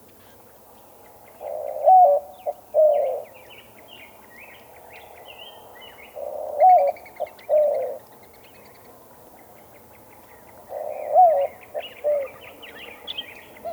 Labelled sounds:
White-winged Dove (Zenaida asiatica)
- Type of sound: song